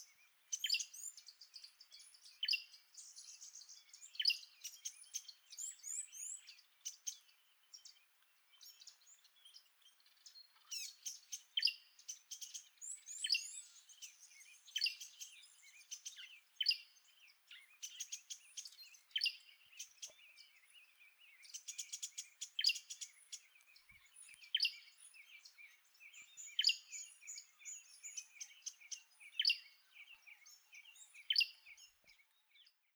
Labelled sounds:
Singing Cisticola (Cisticola cantans)
- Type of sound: song